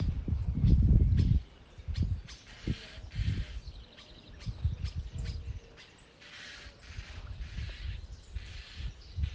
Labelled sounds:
Common Starling (Sturnus vulgaris)
- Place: Baradero, Baradero, Provincia de Buenos Aires, Argentina
- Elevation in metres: 30
- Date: 2023-10-25 01:30